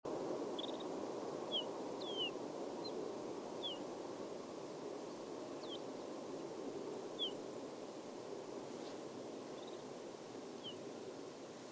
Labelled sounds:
Snow Bunting (Plectrophenax nivalis)
- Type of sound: call
- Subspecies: insulae
- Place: Hafnir, Iceland
- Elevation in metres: 100
- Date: 2010-05-30 12:00
- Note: flight calls of male